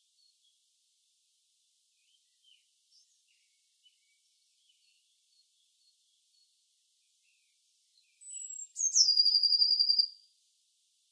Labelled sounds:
Eurasian Blue Tit (Cyanistes caeruleus)
- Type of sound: song